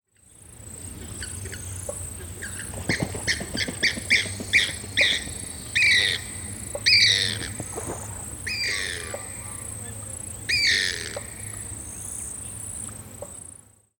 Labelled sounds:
Australasian Swamphen (Porphyrio melanotus)
- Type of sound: call
- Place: Little Llangothlin Nature Reserve, New South Wales, Australia
- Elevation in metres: 1400
- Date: 2022-02-17 10:00